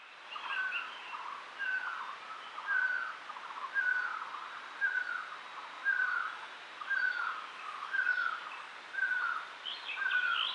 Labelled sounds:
Great Barbet (Psilopogon virens)
- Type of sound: song
- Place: Nam Kat Yorla Pa (waterfall road), Oudomxay, Laos
- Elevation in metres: 950
- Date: 2024-04-01 08:30
- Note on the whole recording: Also a drongo sp. (Bronze?) singing